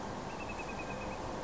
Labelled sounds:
Eurasian Whimbrel (Numenius phaeopus)
- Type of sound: nocturnal flight call
- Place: Great Britain (near Highbridge), Somerset, England, United Kingdom
- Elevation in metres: 10
- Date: 2020-04-15 23:55